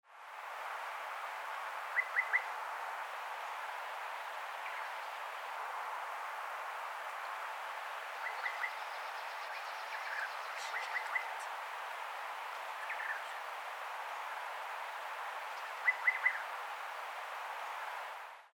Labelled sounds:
Doherty's Bushshrike (Telophorus dohertyi)
- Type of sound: song
- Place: Mgahinga National Park, Kisoro, Uganda
- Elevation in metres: 2400
- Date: 2015-02-24 07:12